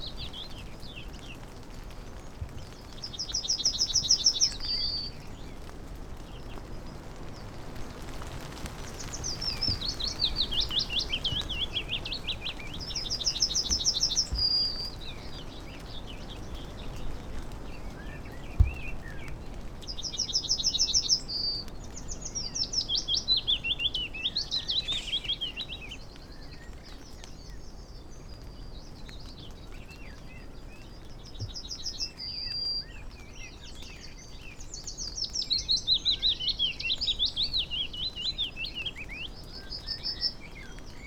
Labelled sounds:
Yellowhammer (Emberiza citrinella)
- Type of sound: song